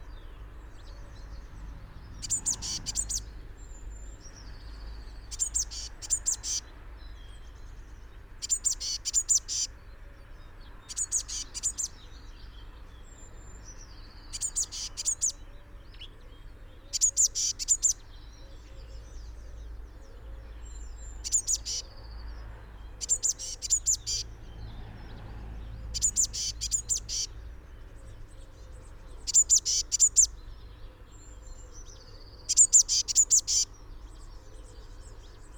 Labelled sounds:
Eurasian Blue Tit (Cyanistes caeruleus)
- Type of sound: call